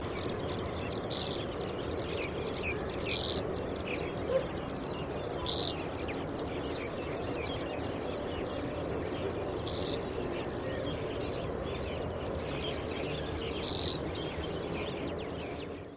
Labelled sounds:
Indian Silverbill (Euodice malabarica)
- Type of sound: alarm call
- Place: Sohar Sun Farm, Oman
- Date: 2009-12-27 08:30